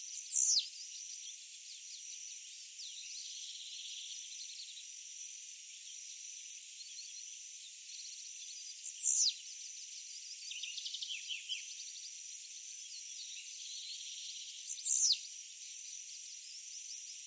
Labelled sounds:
Blue-black Grassquit (Volatinia jacarina)
- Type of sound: song